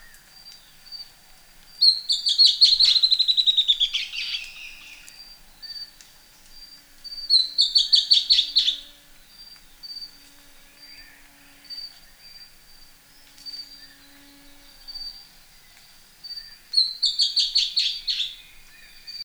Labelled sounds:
Bertoni's Antbird (Drymophila rubricollis)
- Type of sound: canto